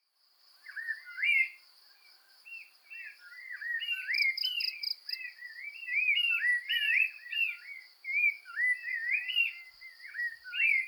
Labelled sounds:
Abbott's Babbler (Malacocincla abbotti)
- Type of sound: song
- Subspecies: altera
- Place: Houay Nhang, Dongmakkhai, Vientiane Prefecture, Laos
- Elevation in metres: 190
- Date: 2021-04-18 06:50
- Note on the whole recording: Different group from XC640065, XC640066, XC640067, XC640069